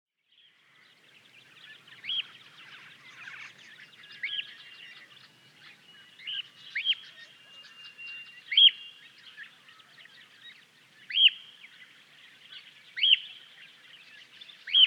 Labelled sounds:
Cockatiel (Nymphicus hollandicus)
- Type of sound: call
- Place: Paroo Darling National Park, New South Wales, Australia
- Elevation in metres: 120
- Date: 2020-08-30 08:00